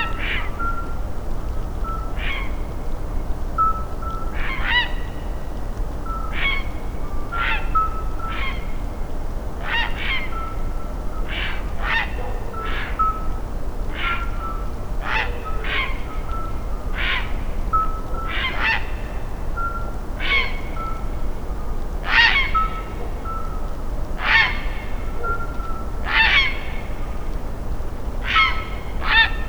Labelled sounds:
Grey Heron (Ardea cinerea)
- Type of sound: nocturnal flight call